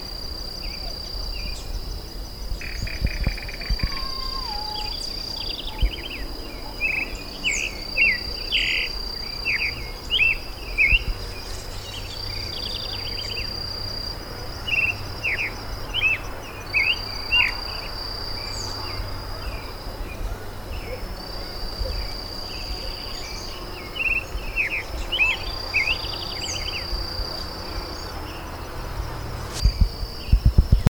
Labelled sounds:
Creamy-bellied Thrush (Turdus amaurochalinus)
- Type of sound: song